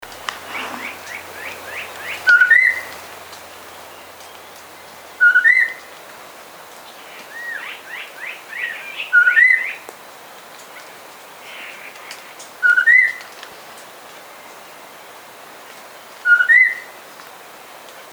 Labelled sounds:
Streak-breasted Scimitar Babbler (Pomatorhinus ruficollis)
- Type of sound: call
- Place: Emei Feng summit, China
- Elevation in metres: 1550
- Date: 2019-05-21 13:00